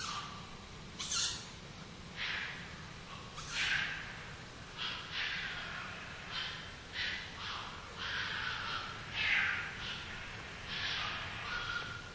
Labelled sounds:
Tawny Owl (Strix aluco)
- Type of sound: begging call